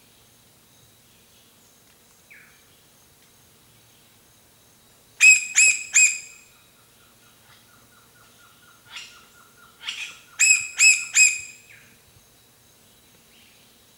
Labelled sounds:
Ochre-backed Woodpecker (Celeus ochraceus)
- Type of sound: song